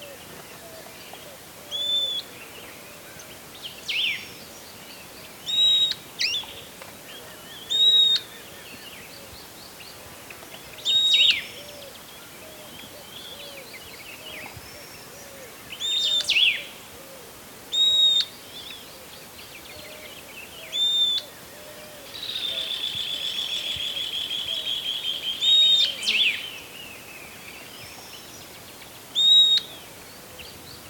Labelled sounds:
Southern Beardless Tyrannulet (Camptostoma obsoletum)
- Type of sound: call